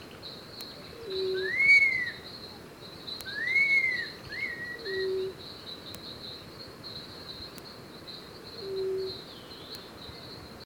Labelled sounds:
Ochraceous Attila (Attila torridus)